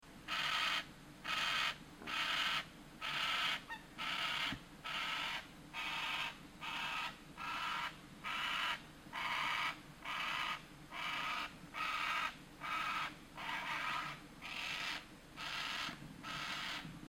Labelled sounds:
Yellow-tailed Black Cockatoo (Zanda funerea)
- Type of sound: begging call
- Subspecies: funerea
- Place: Bunyip State Park, Australia
- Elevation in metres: 140
- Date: 2016-11-27 08:00
- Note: A juvenile making a begging call. An adult bird was in a neighbouring tree